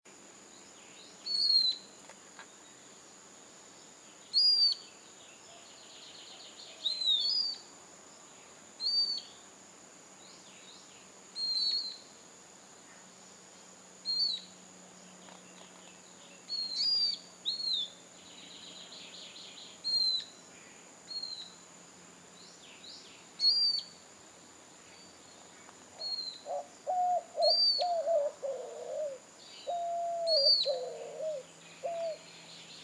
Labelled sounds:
Northern Beardless Tyrannulet (Camptostoma imberbe)
- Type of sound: begging call, call
- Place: Escapule Wash, San Pedro Riparian National Conservation Area, United States
- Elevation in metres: 1200
- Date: 2011-08-20 07:10